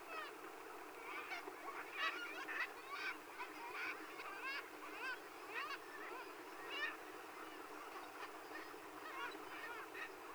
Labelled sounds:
Black-legged Kittiwake (Rissa tridactyla)
- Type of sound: call